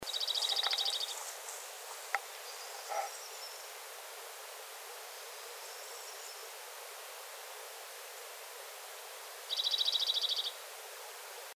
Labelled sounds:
Cirl Bunting (Emberiza cirlus)
- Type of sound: song
- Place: Ervedal, Avis, Portalegre, Portugal
- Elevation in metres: 200
- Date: 2019-02-04 18:00
- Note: Editing: High-pass filter, cutoff frequency .5kHz, some amplification. Equipment: Olympus LS-12 digital recorder with Audio-technica ATR 6550 shotgun